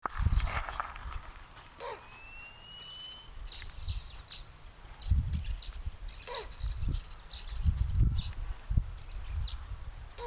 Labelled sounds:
Red-knobbed Coot (Fulica cristata)
- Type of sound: imitation
- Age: adult
- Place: Quarry near jagersfontein rd. Jagersfontein, Free State, South Africa
- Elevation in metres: 1300
- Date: 2021-12-21 09:00